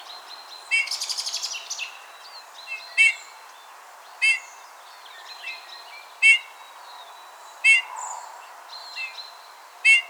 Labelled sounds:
Eurasian Bullfinch (Pyrrhula pyrrhula)
- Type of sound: call
- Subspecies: pyrrhula
- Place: Włodawa (near Wlodawa), włodawski, lubelskie, Poland
- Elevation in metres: 170
- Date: 2019-03-20 09:00